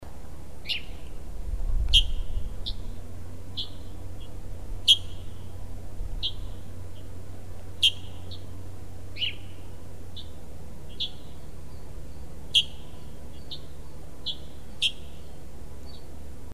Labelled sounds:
Chalk-browed Mockingbird (Mimus saturninus)
- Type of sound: call
- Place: Dirt Road out from a Toll at BR 277 - Balsa Nova - Parana, Brazil
- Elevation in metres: 1100
- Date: 2007-02-11 14:34
- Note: Three individuals